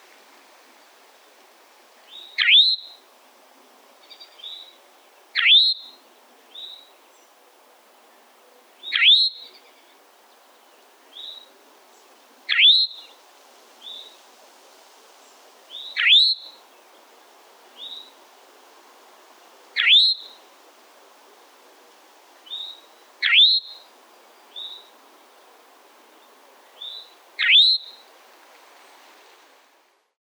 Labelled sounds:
Eastern Towhee (Pipilo erythrophthalmus)
- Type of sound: call